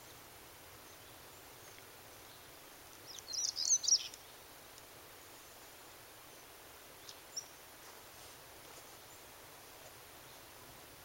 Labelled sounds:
European Stonechat (Saxicola rubicola)
- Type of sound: song